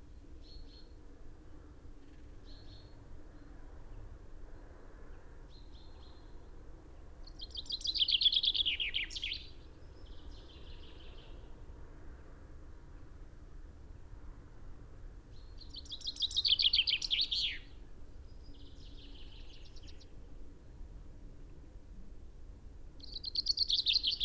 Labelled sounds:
Common Chaffinch (Fringilla coelebs)